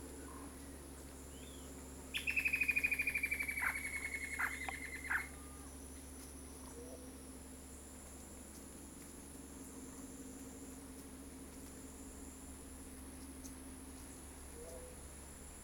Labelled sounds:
Straight-billed Woodcreeper (Dendroplex picus)
- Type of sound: song
- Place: left bank of Rio Uraricuera, just east of BR-174, Roraima, Brazil
- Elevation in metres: 80
- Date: 2013-02-05 06:32
- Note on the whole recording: Distance to mic. 12m. Natural song of one of two birds. Dry seasonally flooded low, dense, thorny gallery forest